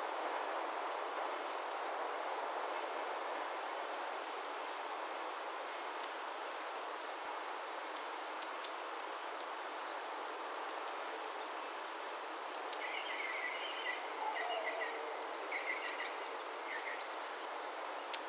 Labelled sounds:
Long-tailed Tit (Aegithalos caudatus)
- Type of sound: call